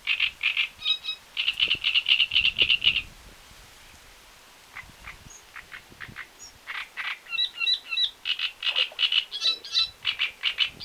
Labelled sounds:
Great Reed Warbler (Acrocephalus arundinaceus)
- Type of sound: song